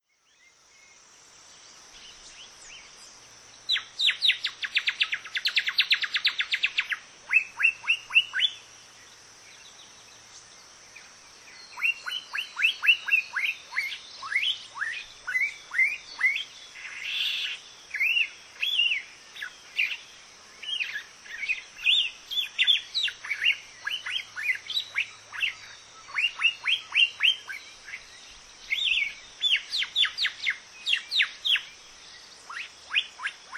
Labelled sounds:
Black-capped Donacobius (Donacobius atricapilla)
- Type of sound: song
- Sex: male
- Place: Estrada da Fazenda, Ubatuba, São Paulo, Brazil
- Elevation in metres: 10
- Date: 2016-08-26 09:04
- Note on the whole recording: Casal da espécie empoleirados num arbusto dentro do brejo de taboas (Typha sp.) , onde o macho executava este canto surpreendente (nunca havia ouvido nada parecido para esta espécie !) enquanto a fêmea apenas acompanhava com vocalizações de contato ou permanecia em silêncio . Realmente esta vocalização é inédita para mim , caso algum usuário do Xeno-canto conheça alguma semelhante , por favor , fale-me sobre ela e se possível , indique uma gravação semelhante . As aves vocalizavam em resposta à outro casal da mesma espécie que faziam um dueto à poucos metros de distância . O dia estava com baixas temperaturas (14 ºC) porém com sol pleno e poucas nuvens . Acredito que o repertório extravagante se deu por disputa territorial e por ser pré-período reprodutivo